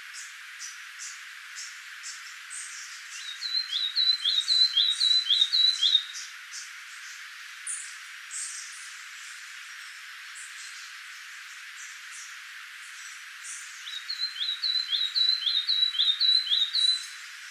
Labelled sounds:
Olivaceous Greenlet (Hylophilus olivaceus)
- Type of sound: song